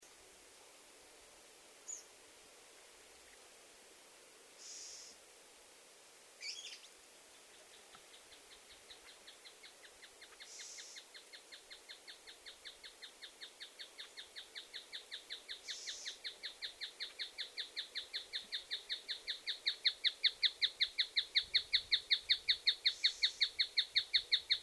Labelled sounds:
Mouse-colored Tapaculo (Scytalopus speluncae)
- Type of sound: song
- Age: adult
- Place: Pico Caledônia, RJ, Brazil
- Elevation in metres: 1900
- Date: 2020-09-11 09:23